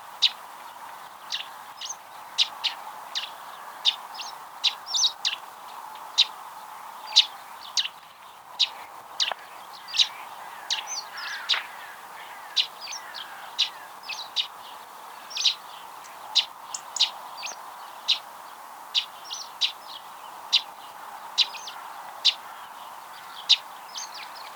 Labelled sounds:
Eurasian Tree Sparrow (Passer montanus)